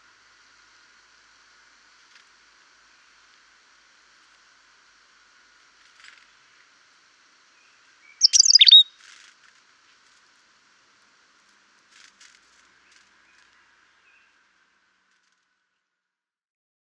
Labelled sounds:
Boreal Chickadee (Poecile hudsonicus)
- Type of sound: song